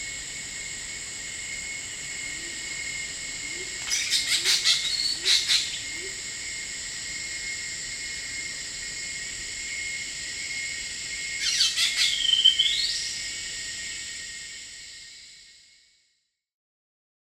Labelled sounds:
Tooth-billed Bowerbird (Scenopoeetes dentirostris)